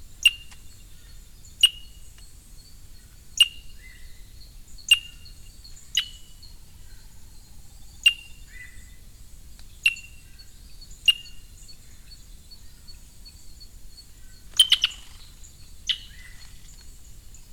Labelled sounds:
Slaty Bristlefront (Merulaxis ater)
- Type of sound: call